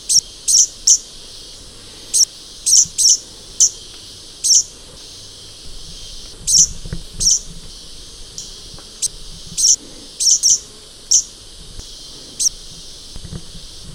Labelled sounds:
Long-billed Hermit (Phaethornis longirostris)
- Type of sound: song